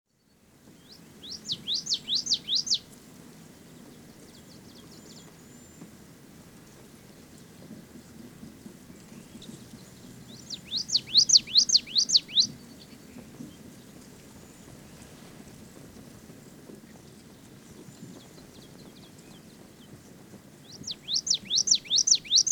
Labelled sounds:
Common Yellowthroat (Geothlypis trichas)
- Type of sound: song
- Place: Greater Vancouver A (near Coquitlam), Greater Vancouver, British Columbia, Canada
- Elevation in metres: 10
- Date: 1997-07-11 10:00